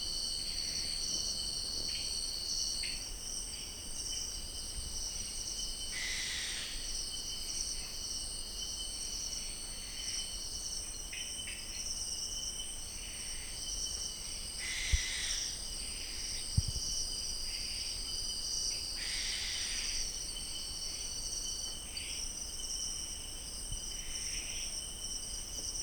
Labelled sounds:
Western Barn Owl (Tyto alba)
- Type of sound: call